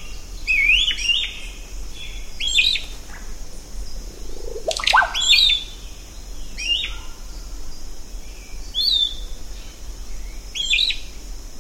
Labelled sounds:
Black-billed Thrush (Turdus ignobilis)
- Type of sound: call